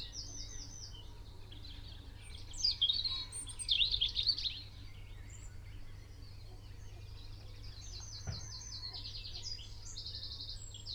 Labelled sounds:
European Robin (Erithacus rubecula)
- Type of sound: song
- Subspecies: melophilus
- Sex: male
- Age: adult
- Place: Ryedale District (near Helperthorpe), North Yorkshire, England, United Kingdom
- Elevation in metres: 80
- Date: 2024-03-30 05:37
- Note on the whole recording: Robin song soundscape ... from an unattended time edited extended recording ... background noise